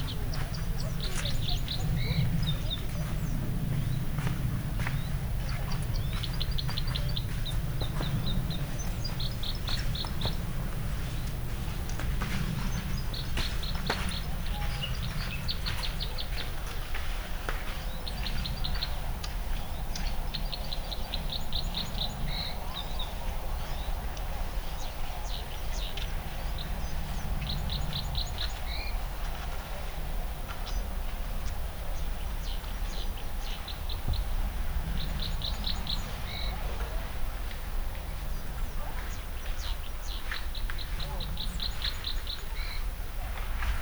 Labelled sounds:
Red Crossbill (Loxia curvirostra)
- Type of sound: song